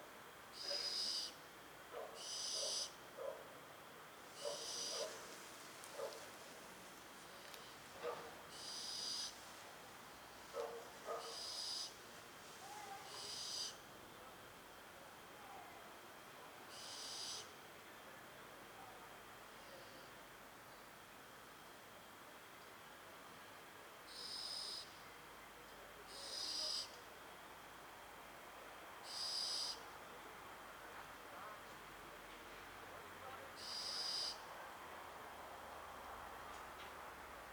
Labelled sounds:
Western Barn Owl (Tyto alba)